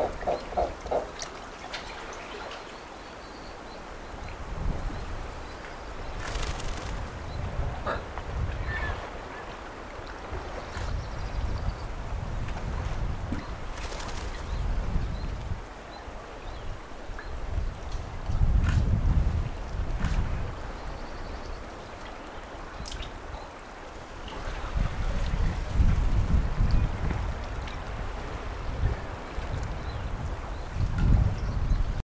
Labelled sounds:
Rock Shag (Leucocarbo magellanicus)
- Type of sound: call